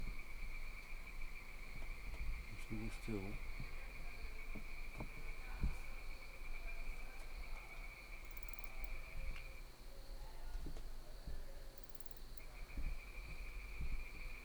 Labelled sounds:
Italian Ornate Bush-cricket (Metaplastes pulchripennis)
- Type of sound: calling song
- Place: (Basilicata) Pianeta di Maratea, Italy
- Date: 2010-06-16 23:21